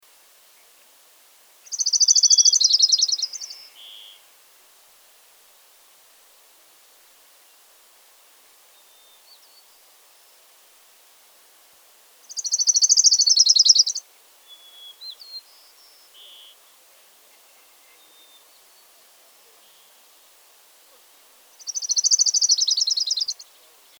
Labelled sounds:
Orange-crowned Warbler (Leiothlypis celata)
- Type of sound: song
- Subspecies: celata
- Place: Denali Wilderness Within Denali National Park, Denali, Alaska (approx location), United States
- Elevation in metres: 600
- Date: 2015-05-29 10:00